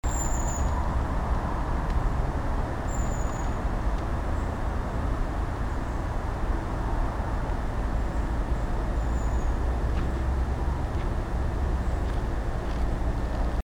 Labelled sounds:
Long-tailed Tit (Aegithalos caudatus)
- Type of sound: call
- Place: Biryulevo Vostochnoye (near Moskva), Moskva, Moscow, Russian Federation
- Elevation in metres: 160
- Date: 2018-07-13 12:00
- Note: The Long-Tailed Tits were hopping in the birch branches. It was hard to see how many birds were there exactly, but I suppose it was a family - a pair with 3-4 young individuals